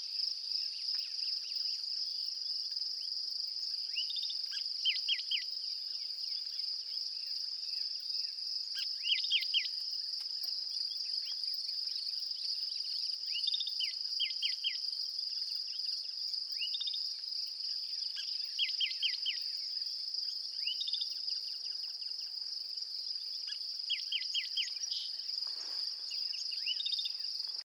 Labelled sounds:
Canyon Towhee (Melozone fusca)
- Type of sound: dawn song